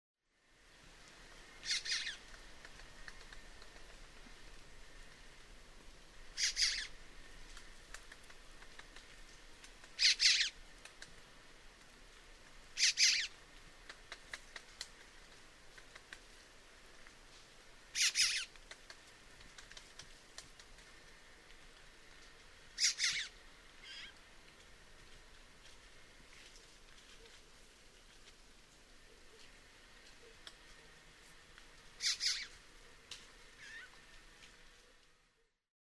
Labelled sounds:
Black-throated Jay (Cyanolyca pumilo)
- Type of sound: call
- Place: Unión Reforma, San Marcos, Guatemala
- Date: 2024-02-13 16:00